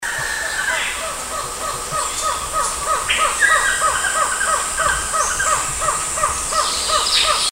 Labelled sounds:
Slaty-tailed Trogon (Trogon massena)
- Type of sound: song
- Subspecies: hoffmanni
- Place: Las Esquinas Rainforest Lodge, Puntarenas, Costa Rica
- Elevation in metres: 150
- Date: 2012-07-04